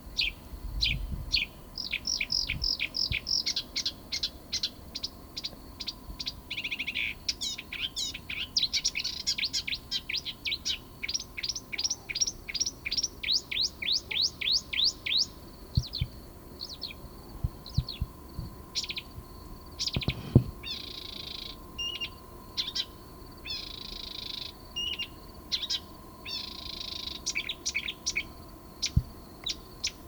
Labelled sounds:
Marsh Warbler (Acrocephalus palustris)
- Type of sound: song